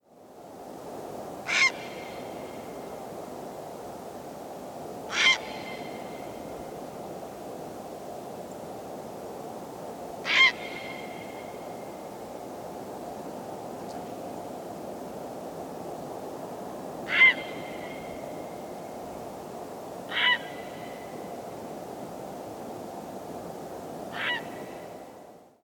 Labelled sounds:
Grey Heron (Ardea cinerea)
- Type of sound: nocturnal flight call, nocturnal flight call
- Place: Tarnos, Landes, Nouvelle-Aquitaine, France
- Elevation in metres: 40
- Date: 2020-03-19 01:00
- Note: Filters used : high pass filter : 500kHz - 12 dB, amplify : 15dB, fade in, fade out